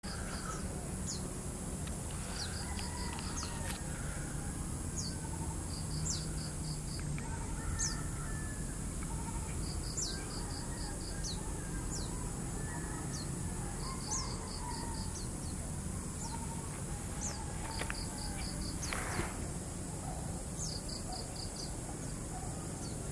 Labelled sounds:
Yellow White-Eye (Zosterops nigrorum)
- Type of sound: song
- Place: Puerto Galera, Oriental Mindoro, MIMAROPA, Philippines
- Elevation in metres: 340
- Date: 2016-10-24 08:00